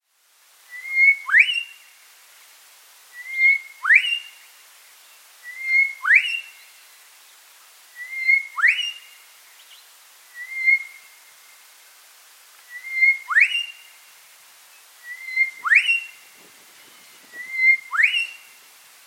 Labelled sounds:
Southern Boubou (Laniarius ferrugineus)
- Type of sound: duet
- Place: Southwell, near Port Alfred, Eastern Cape, South Africa
- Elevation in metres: 260
- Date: 2022-03-25 12:36